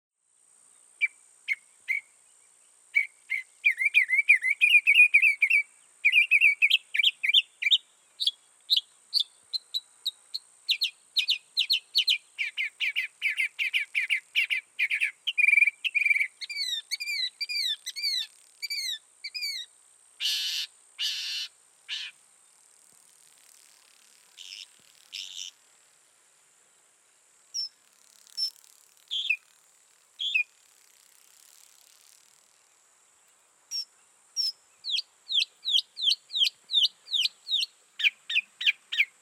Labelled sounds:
Northern Mockingbird (Mimus polyglottos)
- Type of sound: song
- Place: River Lakes Conservation Area near Viera, Brevard Co, Florida, United States
- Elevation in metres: 0
- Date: 2014-04-05 10:28
- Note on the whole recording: recorded from close range, on small Sabal Palm along fence through ranch grasslands